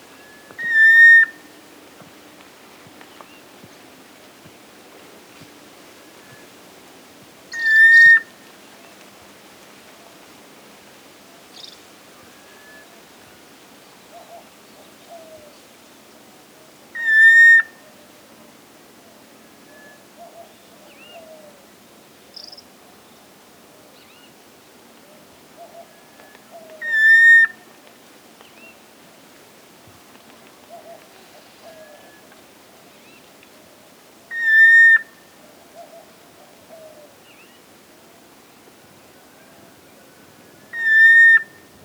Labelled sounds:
Lesser Ground Cuckoo (Morococcyx erythropygus)
- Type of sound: call
- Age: adult
- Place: Chomes, Provincia de Puntarenas, Costa Rica
- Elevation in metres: 0
- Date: 2024-02-16 07:30